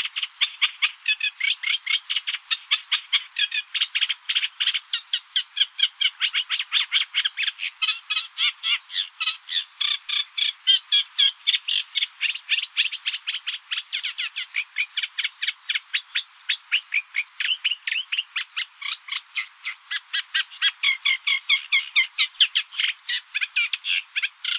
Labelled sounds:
Eurasian Reed Warbler (Acrocephalus scirpaceus)
- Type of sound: song